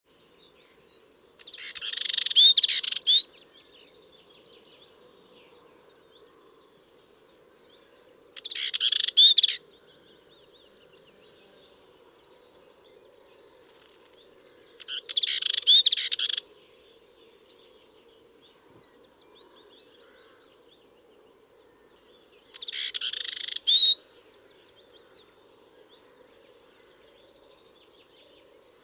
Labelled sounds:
Dartford Warbler (Curruca undata)
- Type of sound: song
- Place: Kelling Heath, Norfolk, United Kingdom
- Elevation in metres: 30
- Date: 2014-06-03 05:26